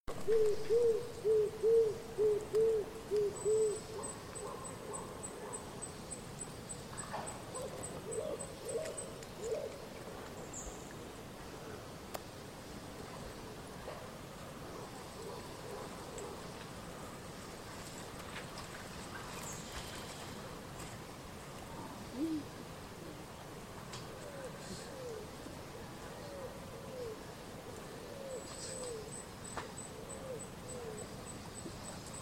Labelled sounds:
Claret-breasted Fruit Dove (Ptilinopus viridis)
- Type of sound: call
- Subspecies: lewisii
- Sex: male
- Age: adult
- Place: Isaisao Resort near Suavanao, Isabel Province, Solomon Islands
- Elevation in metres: 40
- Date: 2014-09-17 18:30
- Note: The first call is nice and loud, and I think there is a second hooting series at the end